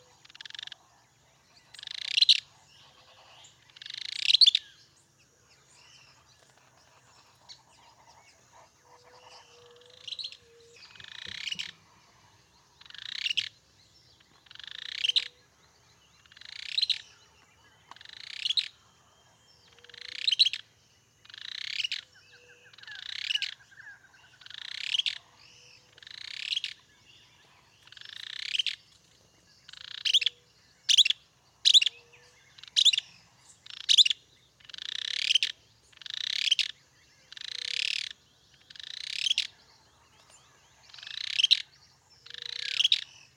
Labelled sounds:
Tawny-crowned Pygmy Tyrant (Euscarthmus meloryphus)
- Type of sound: song